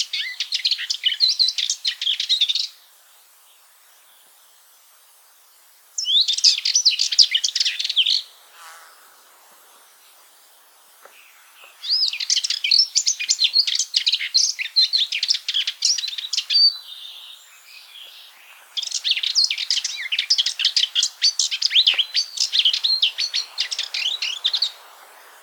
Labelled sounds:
Western Subalpine Warbler (Curruca iberiae)
- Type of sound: song